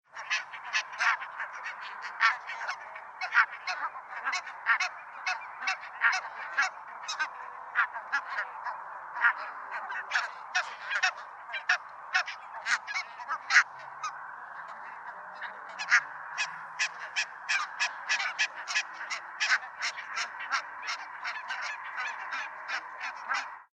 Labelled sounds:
Barnacle Goose (Branta leucopsis)
- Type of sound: call
- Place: Lauwersmeer, Friesland, Netherlands
- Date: 2008-02-09 10:15